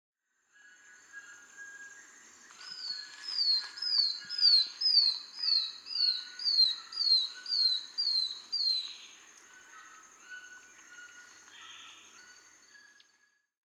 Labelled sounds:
Rufous-bellied Antwren (Isleria guttata)
- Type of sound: song
- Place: AM Suriname Zanderij, Airport area
- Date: 2014-03-14